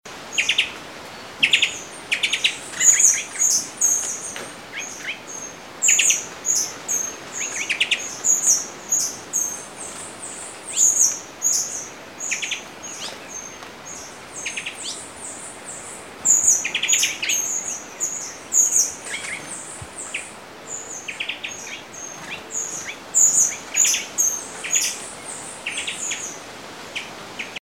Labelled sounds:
Tooth-billed Tanager (Piranga lutea)
- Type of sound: call
- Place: Altos del Torreón, Altos de Cerro Azul, Panama
- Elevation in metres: 800
- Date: 2013-02-23 07:15
- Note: Male and 2 female-plumaged birds. All sounds except for the hummingbird are made by the tanagers